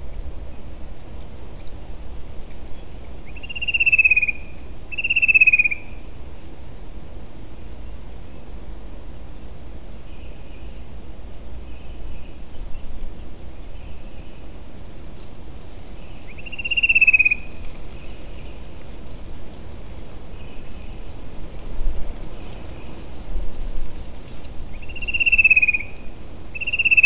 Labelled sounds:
Fan-tailed Cuckoo (Cacomantis flabelliformis)
- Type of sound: song